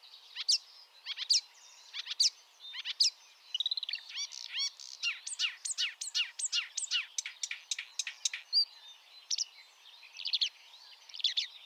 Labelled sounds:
Marsh Warbler (Acrocephalus palustris)
- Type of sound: song